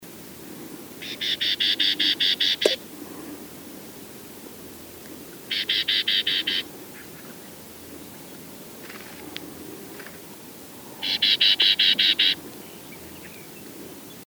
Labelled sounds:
Black-tailed Gnatcatcher (Polioptila melanura)
- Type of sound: call
- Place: e. of Silver Peak, Mojave NP, San Bernardino County, California, United States
- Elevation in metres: 1200
- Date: 2019-02-07 10:02